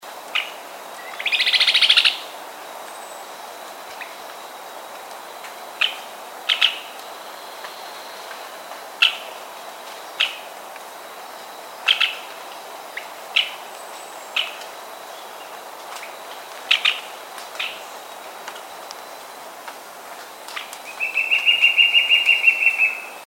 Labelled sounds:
Western Fire-eye (Pyriglena maura)
- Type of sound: call
- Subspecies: castanoptera
- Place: Loreto Road, Napo, Ecuador
- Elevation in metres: 1300
- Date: 2001-12-20 07:00
- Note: Two types of call, and part of song at end. Score for long call